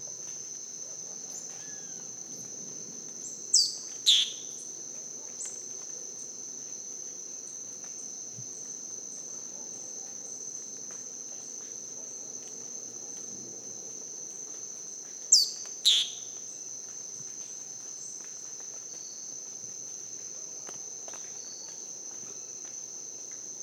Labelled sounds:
Red-headed Manakin (Ceratopipra rubrocapilla)
- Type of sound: song
- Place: RPPN Estação Veracel, Santa Cruz Cabrália, State of Bahia, Brazil
- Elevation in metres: 90
- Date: 2023-09-19 06:35